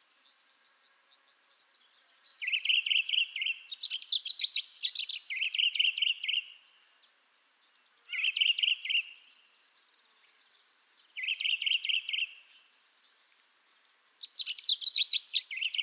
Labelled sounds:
Crissal Thrasher (Toxostoma crissale)
- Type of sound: call